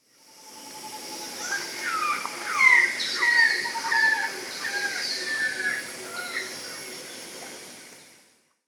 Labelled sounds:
Raffles's Malkoha (Rhinortha chlorophaea)
- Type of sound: song
- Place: Trail to Krung Ching Waterfall, Khao Luang National Park, Thailand
- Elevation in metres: 300
- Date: 2016-04-20 09:00